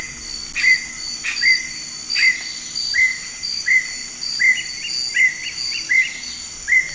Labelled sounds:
Blue-eared Barbet (Psilopogon duvaucelii)
- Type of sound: song
- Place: Tenegang tributary, Lower Kinabatangan River, Sabah, Borneo, Malaysia
- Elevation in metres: 10
- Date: 2015-01-09 10:30